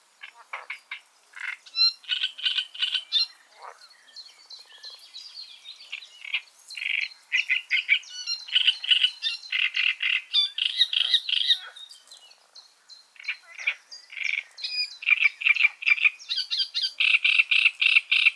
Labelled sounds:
Great Reed Warbler (Acrocephalus arundinaceus)
- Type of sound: song